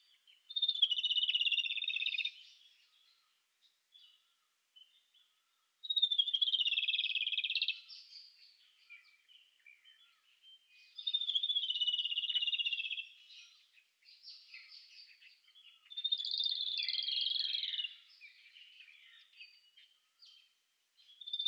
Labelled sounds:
Rufous-tailed Robin (Larvivora sibilans)
- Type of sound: song